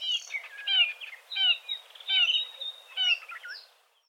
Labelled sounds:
Acacia Pied Barbet (Tricholaema leucomelas)
- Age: adult
- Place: City of Matlosana, Southern DC, North West, South Africa
- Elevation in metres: 1400
- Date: 2019-12-28 07:00
- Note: Short clip of bird calling from thorn tree